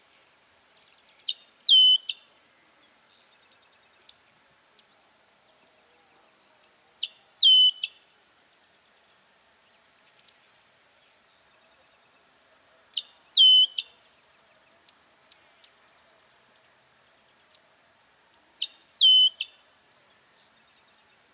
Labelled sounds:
Rufous-winged Sparrow (Peucaea carpalis)
- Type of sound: song